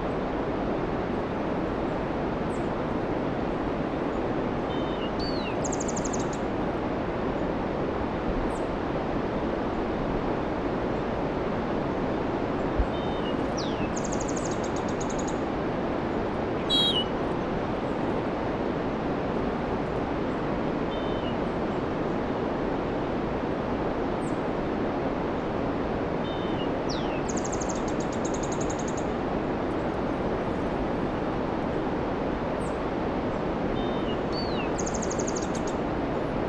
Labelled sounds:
Black-and-white Seedeater (Sporophila luctuosa)
- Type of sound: duet